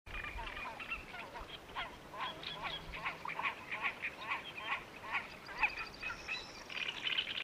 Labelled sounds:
Great Crested Grebe (Podiceps cristatus)
- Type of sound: call
- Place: dehesa de abajo, puebla del río, sevilla, andalucía, Spain
- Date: 2015-05-06